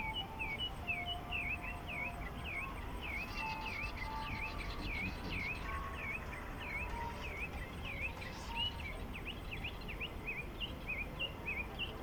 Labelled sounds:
African Thrush (Turdus pelios)
- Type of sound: song